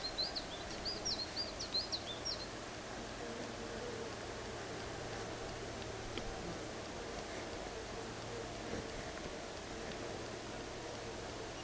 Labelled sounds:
Common Chiffchaff (Phylloscopus collybita)
- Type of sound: song